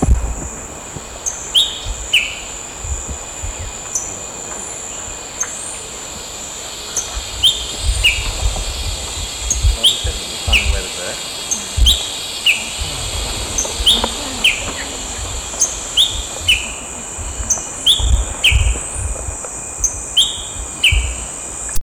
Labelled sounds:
Orange-throated Tanager (Wetmorethraupis sterrhopteron)
- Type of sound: song